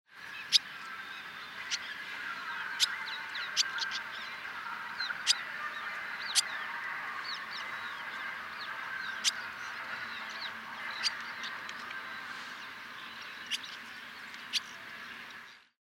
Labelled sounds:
Wire-tailed Swallow (Hirundo smithii)
- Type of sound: call
- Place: Jaitpur Chambal, Dhaulpur, Madhya Pradesh, India
- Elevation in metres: 140
- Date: 2019-02-18 08:45
- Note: Two birds sitting on muddy edge